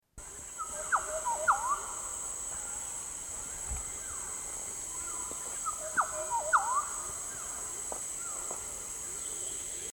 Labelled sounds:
Brown Oriole (Oriolus szalayi)
- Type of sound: song
- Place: Boys Town Road, Kiunga, Western Province, Papua New Guinea
- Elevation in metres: 60
- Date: 1996-08-03 17:27
- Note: Reference: NG1: 55:00-55:30